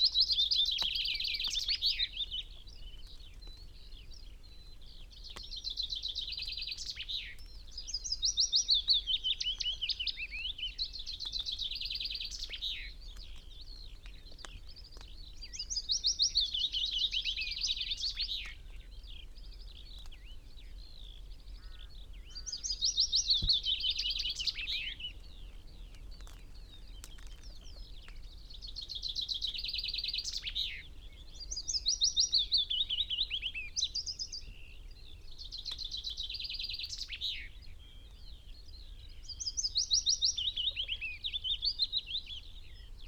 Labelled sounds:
Willow Warbler (Phylloscopus trochilus)
- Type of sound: song